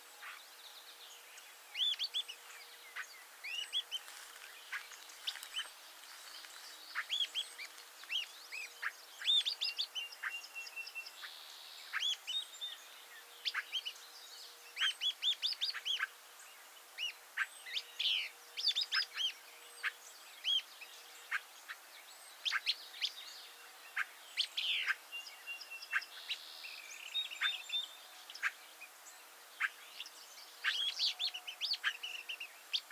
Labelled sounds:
Willow Flycatcher (Empidonax traillii)
- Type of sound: call